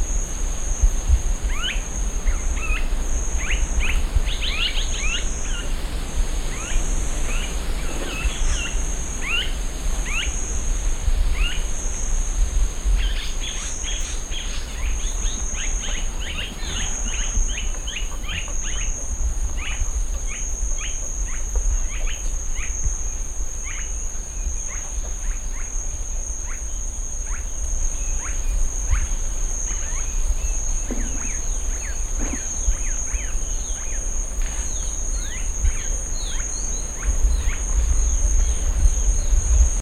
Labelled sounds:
Palau Cicadabird (Edolisoma monacha)
- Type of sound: call